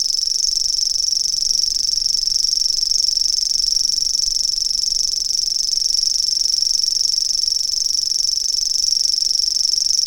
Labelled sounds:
Common Grasshopper Warbler (Locustella naevia)
- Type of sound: song